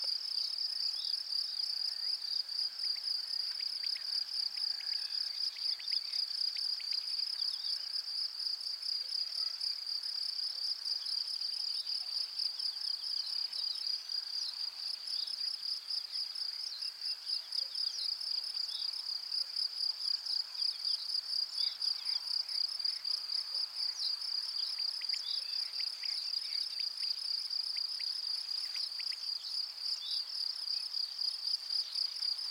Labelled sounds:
Common Quail (Coturnix coturnix)
- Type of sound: call, song
- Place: Gmina Słońsk, sulęciński, lubuskie, Poland
- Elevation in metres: 10
- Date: 2016-05-28 21:00